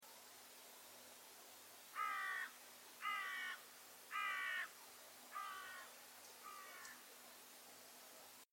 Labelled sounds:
Carrion Crow (Corvus corone)
- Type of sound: call
- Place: Farncombe, Surrey, England, United Kingdom
- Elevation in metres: 40
- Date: 2020-04-05 03:30